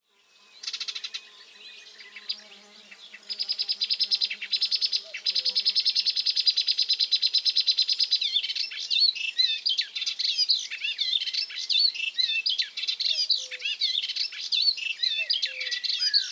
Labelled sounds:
Melodious Warbler (Hippolais polyglotta)
- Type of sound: call, song
- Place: Felluns, Pyrénées-Orientales, Occitanie, France
- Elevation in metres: 500
- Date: 2019-06-12 20:45